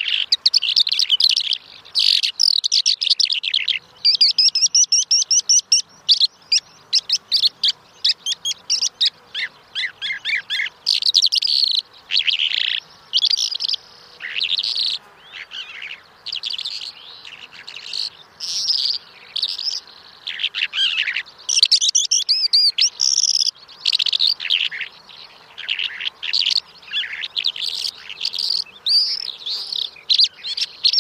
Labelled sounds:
Calandra Lark (Melanocorypha calandra)
- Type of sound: song